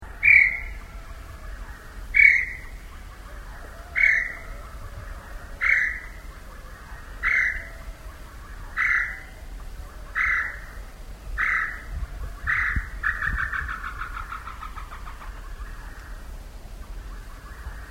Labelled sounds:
Tataupa Tinamou (Crypturellus tataupa)
- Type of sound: song
- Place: Pampa Grande, Tariquia, Tarija, Bolivia
- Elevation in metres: 1050
- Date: 1992-10-06 5:15
- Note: The first one or more notes are missing